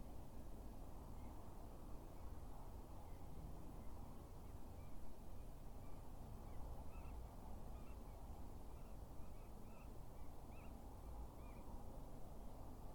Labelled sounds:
Bar-tailed Godwit (Limosa lapponica)
- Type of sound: call, flight call, nocturnal flight call
- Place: Flamborough, East Riding of Yorkshire, England, United Kingdom
- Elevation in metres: 50
- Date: 2023-04-08 21:43